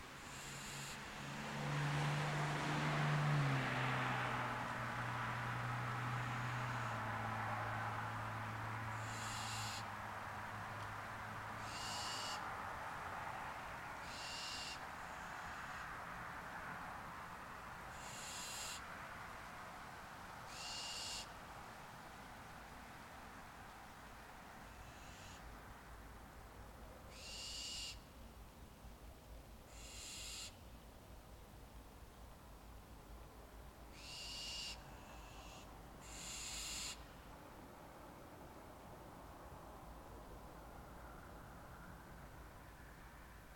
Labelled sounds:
Western Barn Owl (Tyto alba)
- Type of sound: begging call